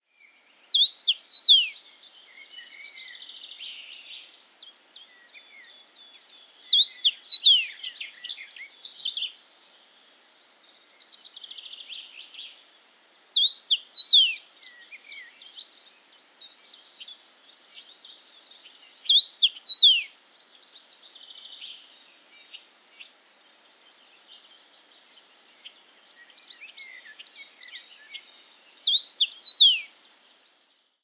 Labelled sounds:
Common Rosefinch (Carpodacus erythrinus)
- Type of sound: song
- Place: Baggböle, Umeå, Västerbottens län, Sweden
- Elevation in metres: 10
- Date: 2022-05-25 07:00